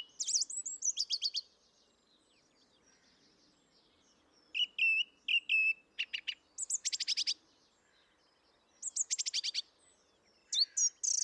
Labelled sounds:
Song Thrush (Turdus philomelos)